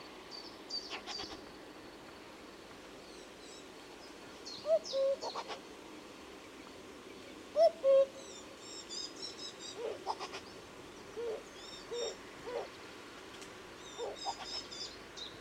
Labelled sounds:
Common Cuckoo (Cuculus canorus)
- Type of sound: call, song
- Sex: male
- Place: Sougéal, Ille-et-Vilaine, Bretagne, France
- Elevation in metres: 0
- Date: 2022-05-03 19:00